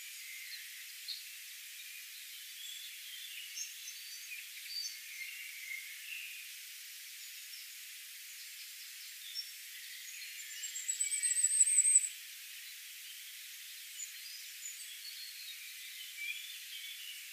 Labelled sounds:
Eurasian Blue Tit (Cyanistes caeruleus)